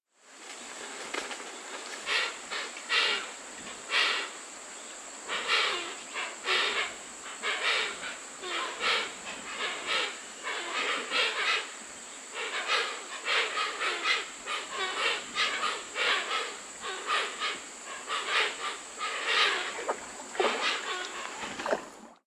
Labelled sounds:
Hoatzin (Opisthocomus hoazin)
- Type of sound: call
- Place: Amazon Manu Lodge, Madre de Dios, Peru
- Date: 2009-07-23 15:00
- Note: ID certainty 100%. (Archiv. tape 544 side A track 21 seq. A)